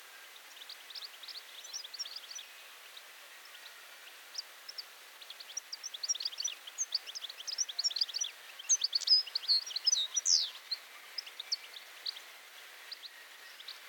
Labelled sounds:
European Goldfinch (Carduelis carduelis)
- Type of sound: song
- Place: Plaça Vila VNG - Catalunya, Spain
- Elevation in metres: 20
- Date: 2022-01-17 08:56